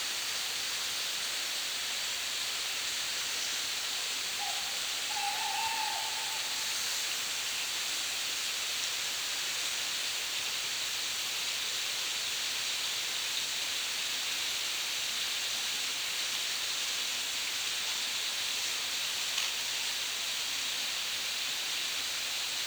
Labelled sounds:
Tawny Owl (Strix aluco)
- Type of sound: song